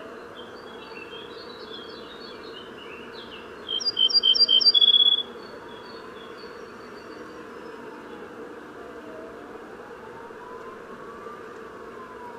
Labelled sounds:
Ortolan Bunting (Emberiza hortulana)
- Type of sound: song